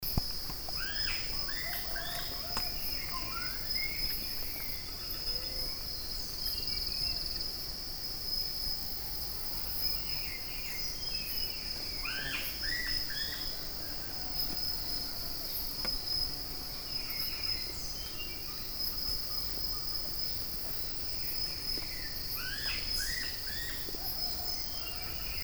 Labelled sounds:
Banggai Crow (Corvus unicolor)
- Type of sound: call
- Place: Kokolomboi site 1 above village, Indonesia
- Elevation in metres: 650
- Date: 2011-06-28 06:25
- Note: small group not far from village. same birds as on XC95688-9